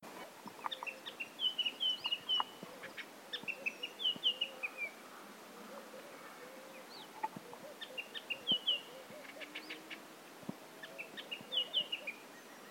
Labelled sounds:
Chestnut-vented Warbler (Curruca subcoerulea)
- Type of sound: call
- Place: Ventersdorp, Southern DC, North West, South Africa
- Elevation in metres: 1500
- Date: 2018-09-01 08:00
- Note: Another mimicking call of Chestnut-vented Warbler. Mike noise at beginning and end removed. In thick Acacia thorn